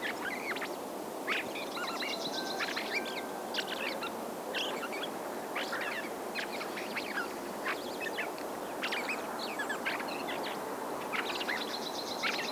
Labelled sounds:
Fieldfare (Turdus pilaris)
- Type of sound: song